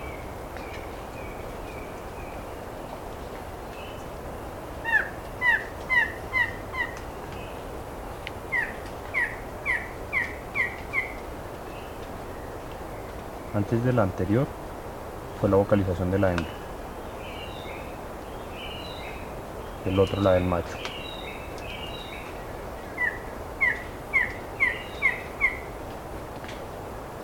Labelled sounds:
Uniform Antshrike (Thamnophilus unicolor)